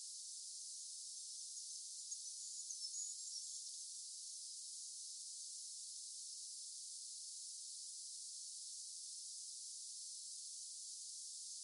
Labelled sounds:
Goldcrest (Regulus regulus)
- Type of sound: song